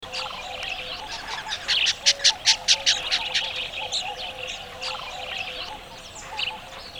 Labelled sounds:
Wilson's Indigobird (Vidua wilsoni)
- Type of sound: call
- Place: Gambela, Dembidolo Road, Ethiopia
- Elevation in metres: 550
- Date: 2014-12-17 08:10
- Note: natural vocalization; calls from the same bird as in XC209964, in flight